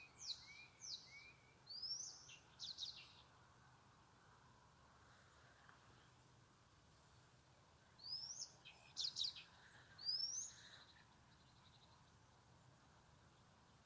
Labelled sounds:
Blyth's Reed Warbler (Acrocephalus dumetorum)
- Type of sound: song